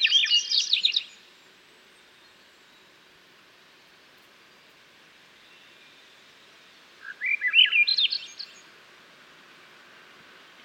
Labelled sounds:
Swainson's Thrush (Catharus ustulatus)
- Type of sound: song